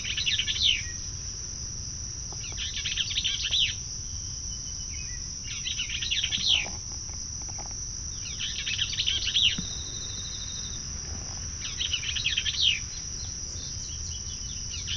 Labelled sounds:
Bell's Vireo (Vireo bellii)
- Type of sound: song